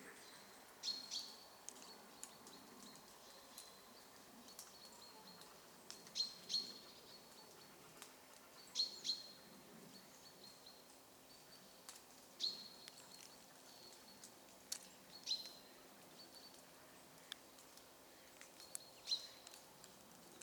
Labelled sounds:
Common Chaffinch (Fringilla coelebs)
- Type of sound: call